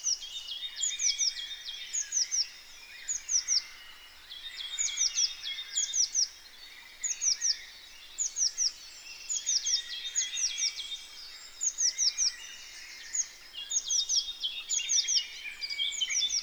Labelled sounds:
Eurasian Blue Tit (Cyanistes caeruleus)